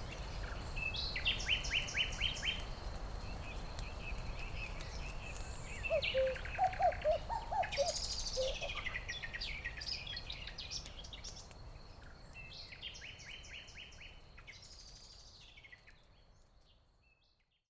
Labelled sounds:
Common Blackbird (Turdus merula)